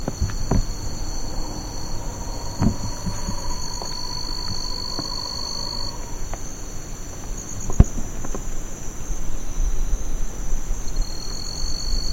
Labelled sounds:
West Peruvian Screech Owl (Megascops roboratus)
- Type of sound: song
- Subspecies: pacificus
- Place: Reserva Jorupe, near entrance, Macara, Loja, Ecuador
- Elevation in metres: 550
- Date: 2020-02-07 19:37